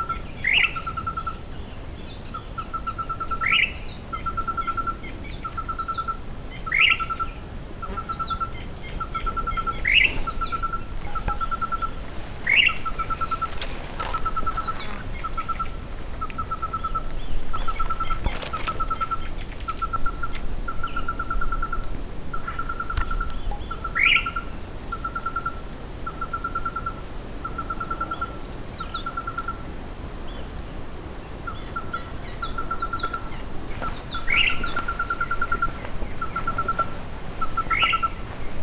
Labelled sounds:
Green Tinkerbird (Pogoniulus simplex)
- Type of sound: song